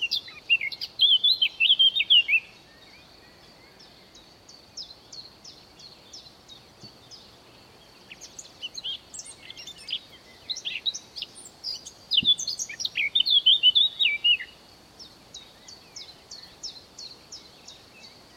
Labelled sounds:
Eurasian Blackcap (Sylvia atricapilla)
- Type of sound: song